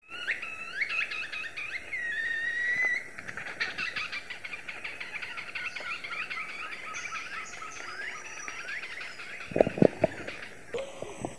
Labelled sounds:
Northern Barred Woodcreeper (Dendrocolaptes sanctithomae)
- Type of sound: call
- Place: Pipeline road - begin, Panama
- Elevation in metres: 70
- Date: 2010-03-02